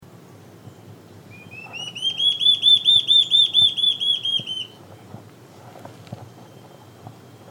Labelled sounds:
Large-tailed Antshrike (Mackenziaena leachii)
- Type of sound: song
- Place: Pico da Caledônia, Nova Friburgo, RJ, Brazil
- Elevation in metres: 1800
- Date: 2014-08-21 08:59
- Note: Single song strophe from bird low in thick hillside vegetation of dwarf forest and shrubs. Noise below 150Hz filtered